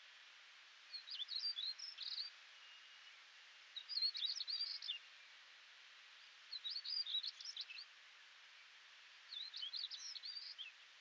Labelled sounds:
European Stonechat (Saxicola rubicola)
- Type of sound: song